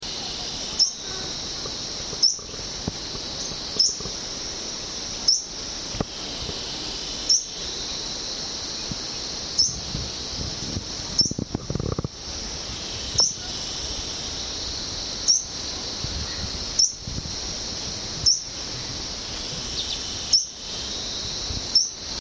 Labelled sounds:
Lesser Shortwing (Brachypteryx leucophris)
- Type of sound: call
- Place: East Pendam, East Sikkim, Sikkim, India
- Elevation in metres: 1800
- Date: 2018-10-25 16:13